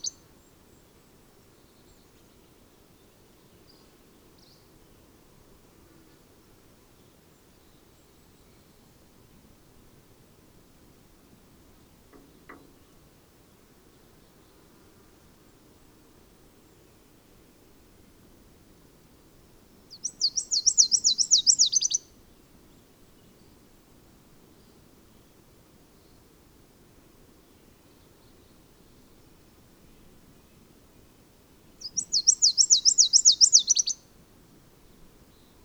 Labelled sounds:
Nashville Warbler (Leiothlypis ruficapilla)
- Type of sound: song